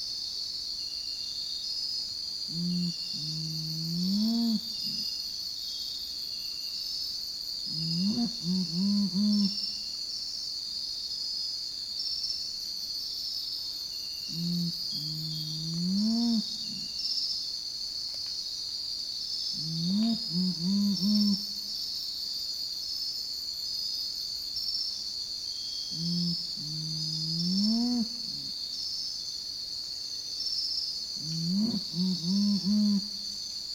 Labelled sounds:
Crestless Curassow (Mitu tomentosum)
- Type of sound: song